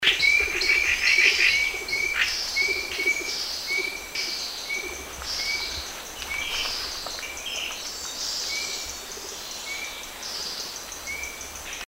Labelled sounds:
Bernier's Vanga (Oriolia bernieri)
- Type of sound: call, flight call
- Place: Chez Arol, Masoala NP, Madagascar
- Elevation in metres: 200
- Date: 2013-12-06 08:00
- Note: Given in flight as it took off through the forest